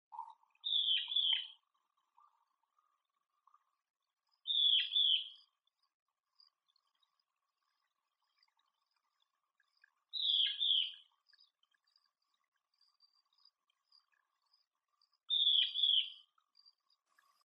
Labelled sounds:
Euler's Flycatcher (Lathrotriccus euleri)
- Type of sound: song
- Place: Mata da Ozara, São Sebastião do Tocantins, Tocantins, Brazil
- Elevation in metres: 110
- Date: 2014-06-24 17:30